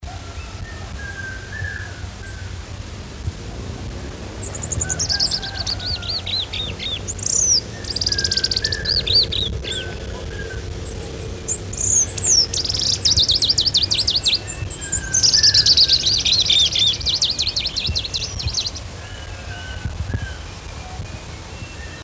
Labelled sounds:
Yellow-breasted Brushfinch (Atlapetes latinuchus)
- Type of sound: duet
- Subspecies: comptus
- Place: Azuay: se-slope Cerro Quillotuñi, Ecuador
- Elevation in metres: 2600
- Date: 1998-11-13 06:02